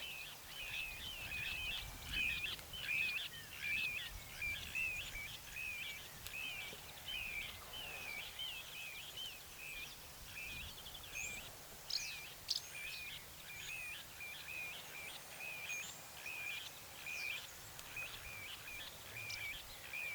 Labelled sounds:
Little Ringed Plover (Charadrius dubius)
- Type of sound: display flight